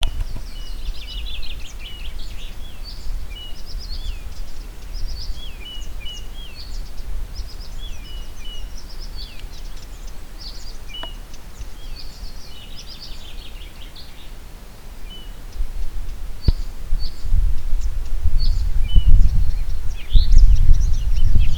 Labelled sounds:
Blyth's Reed Warbler (Acrocephalus dumetorum)
- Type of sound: song
- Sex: male
- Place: Katrineholm--Jägern, Sweden
- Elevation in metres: 30
- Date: 2020-06-19 11:00